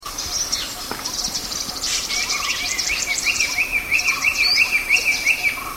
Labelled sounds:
Malabar Woodshrike (Tephrodornis sylvicola)
- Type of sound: song
- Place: Thattekad, Ernakulam, Kerala, India
- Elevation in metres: 40
- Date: 2016-01-16 09:00